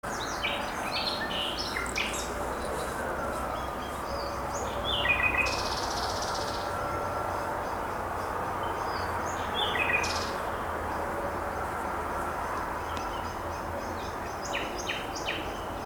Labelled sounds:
Common Nightingale (Luscinia megarhynchos)
- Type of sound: song
- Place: Petriano, Provincia di Pesaro e Urbino, Marche, Italy
- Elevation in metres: 190
- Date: 2016-04-17 19:30